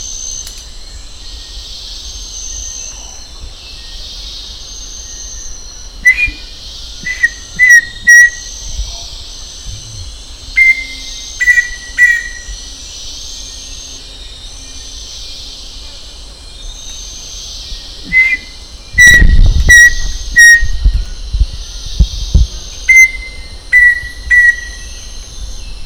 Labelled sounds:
Black-faced Antthrush (Formicarius analis)
- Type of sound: song